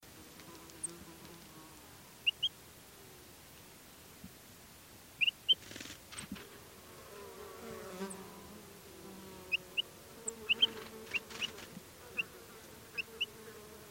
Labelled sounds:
Patagonian Yellow Finch (Sicalis lebruni)
- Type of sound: call
- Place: Laguna Verde, Porvenir, XII Region, Chile
- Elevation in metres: 10
- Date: 2015-04-15 10:00